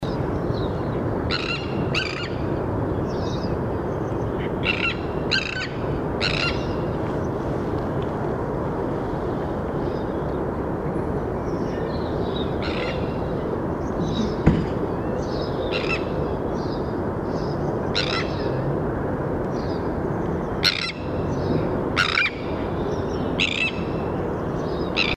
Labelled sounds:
Sandwich Tern (Thalasseus sandvicensis)
- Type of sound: call
- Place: Essex, England, United Kingdom
- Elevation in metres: 0
- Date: 2015-09-07 08:30